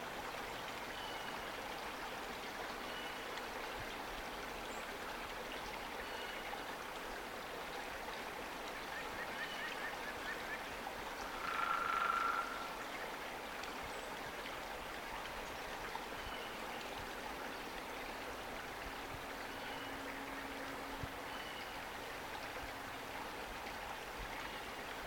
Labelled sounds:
Hairy Woodpecker (Leuconotopicus villosus)
- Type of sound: drumming